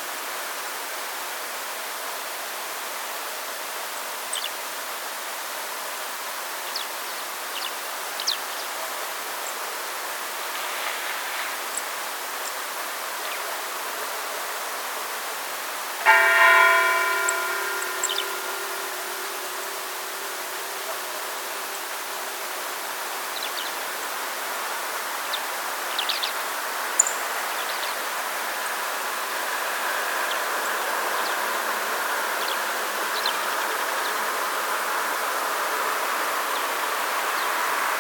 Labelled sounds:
Eurasian Skylark (Alauda arvensis)
- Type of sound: nocturnal flight call